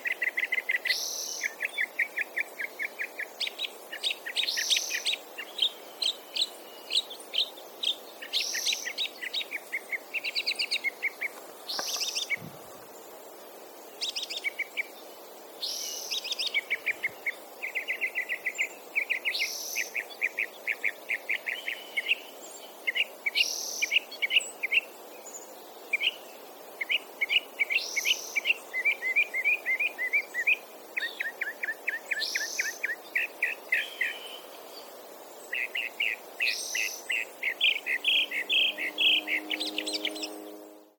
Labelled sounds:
Northern Mockingbird (Mimus polyglottos)
- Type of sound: song